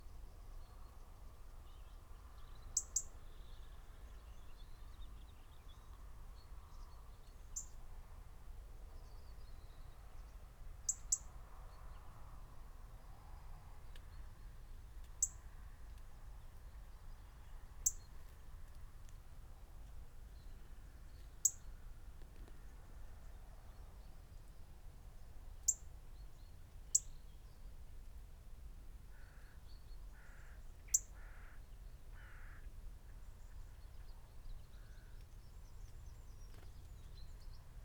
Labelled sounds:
European Robin (Erithacus rubecula)
- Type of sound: call
- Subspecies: melophilus
- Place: Ryedale District (near Helperthorpe), North Yorkshire, England, United Kingdom
- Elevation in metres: 80
- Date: 2020-11-10 07:49